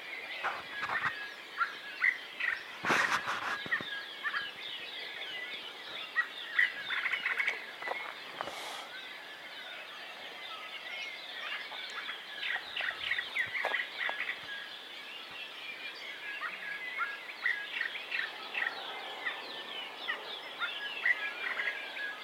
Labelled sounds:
Terrestrial Brownbul (Phyllastrephus terrestris)
- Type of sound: call